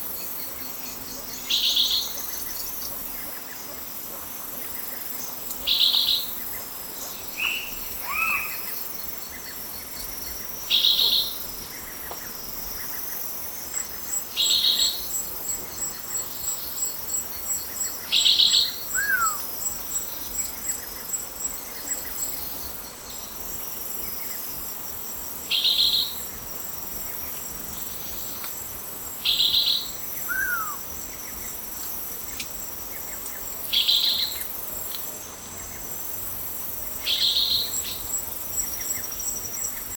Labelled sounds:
Chestnut-bellied Euphonia (Euphonia pectoralis)
- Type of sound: call